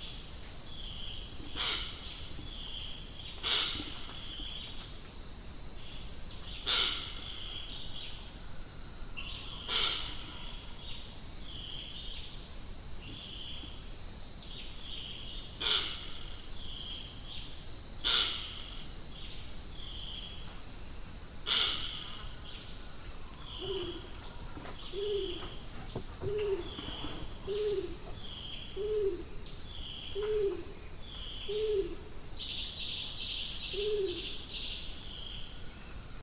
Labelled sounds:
Bornean Ground Cuckoo (Carpococcyx radiceus)